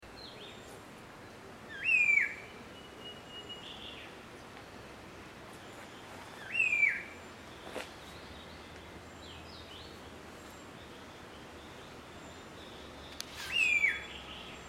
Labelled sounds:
Chestnut-crowned Laughingthrush (Trochalopteron erythrocephalum)
- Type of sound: song
- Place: Pangolakha WLS, East Sikkim, Sikkim, India
- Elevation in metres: 2500
- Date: 2019-04-29 06:44